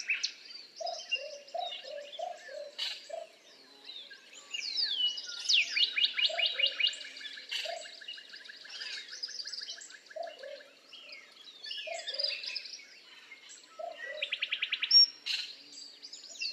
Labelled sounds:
Russet-crowned Motmot (Momotus mexicanus)
- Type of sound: call